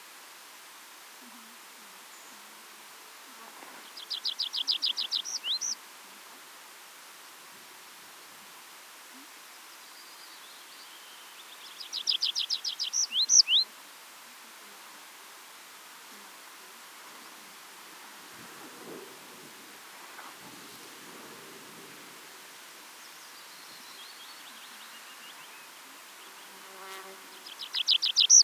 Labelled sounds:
Tree Pipit (Anthus trivialis)